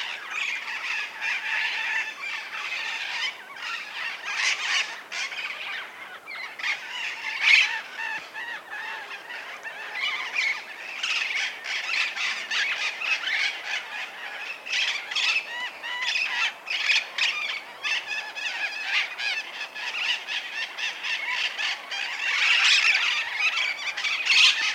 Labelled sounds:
Slender-billed Parakeet (Enicognathus leptorhynchus)